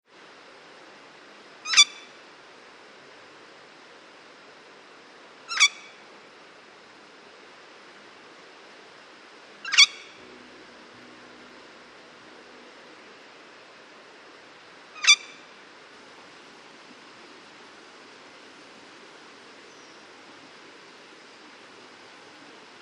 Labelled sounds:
New Caledonian Friarbird (Philemon diemenensis)
- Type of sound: call
- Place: Farino, New Caledonia, France
- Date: 2009-07-03